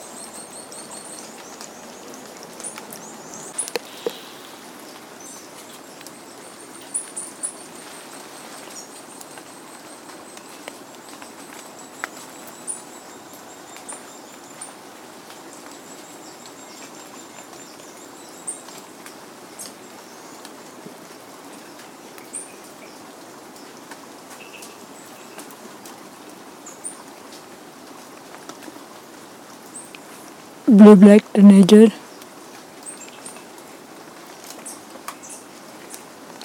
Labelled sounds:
Blue-and-black Tanager (Tangara vassorii)
- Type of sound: call
- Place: Reserva Tapichalaca, Valladolid, Zamora-Chinchipe, Ecuador
- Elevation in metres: 2500
- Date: 2014-12-18 11:00
- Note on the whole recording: There are some flegdelings calling too, but not sure if they were Blue and Black Tanager's babies. There were a quite a few birds moving